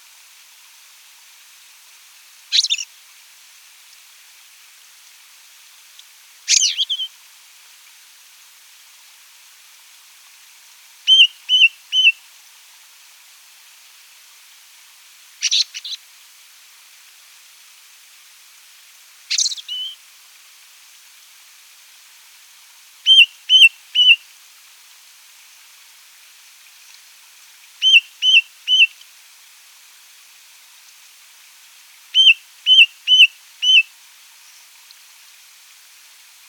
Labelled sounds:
Ring Ouzel (Turdus torquatus)
- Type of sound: song